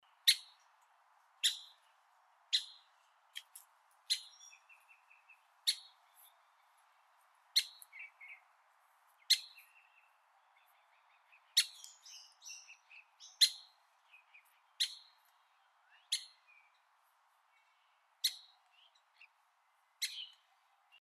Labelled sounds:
Great Spotted Woodpecker (Dendrocopos major)
- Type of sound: alarm call
- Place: Century Park, Shanghai, Pudong, China
- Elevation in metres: 10
- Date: 2020-04-27 07:44